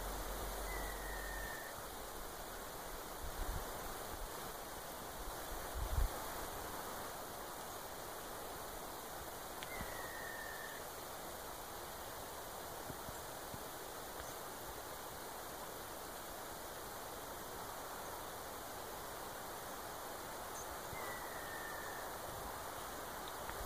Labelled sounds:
Montezuma Quail (Cyrtonyx montezumae)
- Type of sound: song
- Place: Silver City, Grant County, New Mexico, United States
- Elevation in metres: 2000
- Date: 2015-09-15 16:00
- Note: Bird sings three times